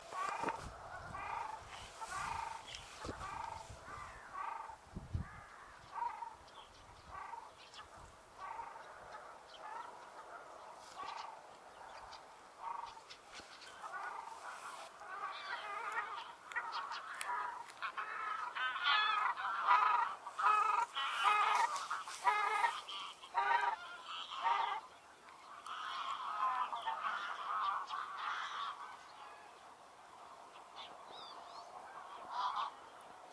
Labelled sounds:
Ruddy Shelduck (Tadorna ferruginea)
- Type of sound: call, flight call
- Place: Dillingen a.d.Donau (near Gundelfingen an der Donau), Bavarian Swabia, Bavaria, Germany
- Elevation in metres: 440
- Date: 2013-10-23 17:30
- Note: Three birds resting, then flying over